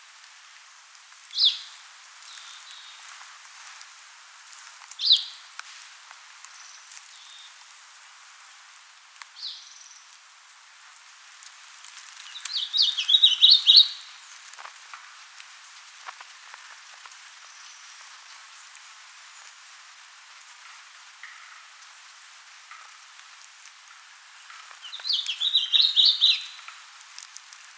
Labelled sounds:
Painted Whitestart (Myioborus pictus)
- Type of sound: call, song
- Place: Reserva de la Chara Pinta (Tufted Jay Preserve), Sinaloa, Mexico
- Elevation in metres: 2200
- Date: 2022-12-19 13:00